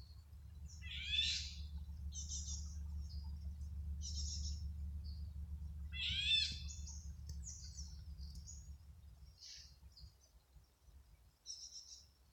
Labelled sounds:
Eurasian Golden Oriole (Oriolus oriolus)
- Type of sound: song